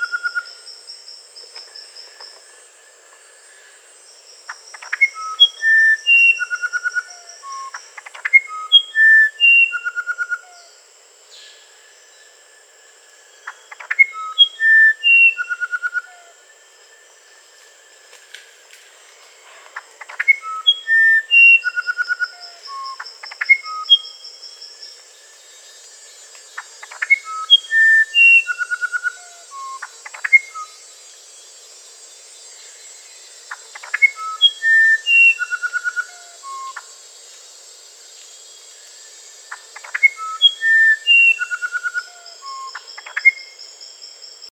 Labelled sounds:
Musician Wren (Cyphorhinus arada)
- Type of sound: song